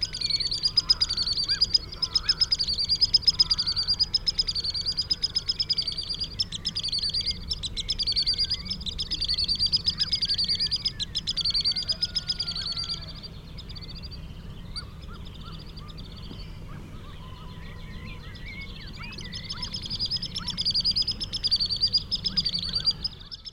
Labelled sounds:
Common Sandpiper (Actitis hypoleucos)